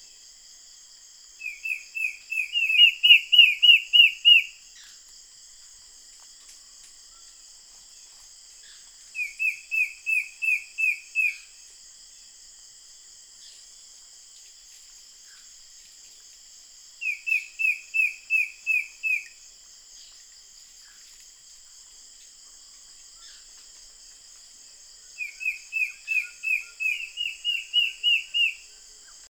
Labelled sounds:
Black-headed Antbird (Percnostola rufifrons)
- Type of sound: song